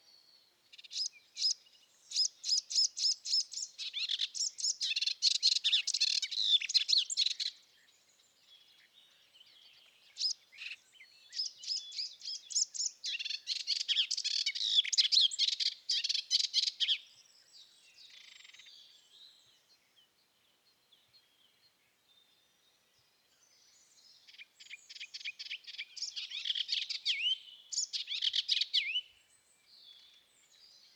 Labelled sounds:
Melodious Warbler (Hippolais polyglotta)
- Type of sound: song
- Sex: male
- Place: Arrondissement de Montbard (near Braux), Côte-d'Or, Bourgogne-Franche-Comté, France
- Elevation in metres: 420
- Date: 2023-05-08 07:30
- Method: in the hand